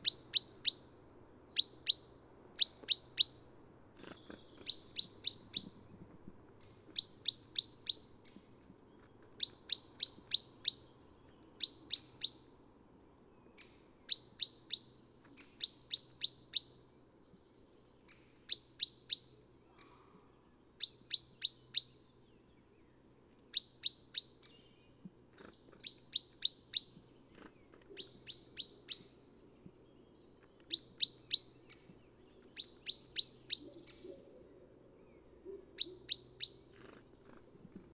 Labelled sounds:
Great Tit (Parus major)
- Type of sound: call